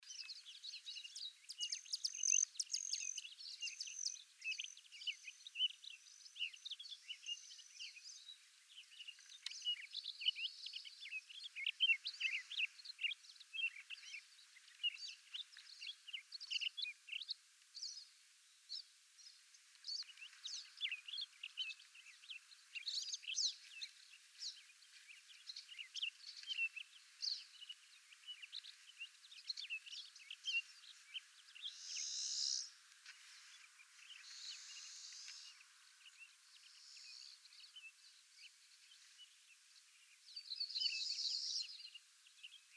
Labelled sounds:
Townsend's Solitaire (Myadestes townsendi)
- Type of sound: flight song
- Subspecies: townsendi
- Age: adult
- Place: Cedar Breaks N.M., Utah, United States
- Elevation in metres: 3100
- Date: 2018-06-18 07:26
- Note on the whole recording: not really seen, just naked-eye speck way up high that sounds like Townsend's Solitaire; interval shortened, and then more on its way back; interval shortened again at 0:33 and 1:34 with two more segments of apparent solitaire, not visible to me naked eye, and faint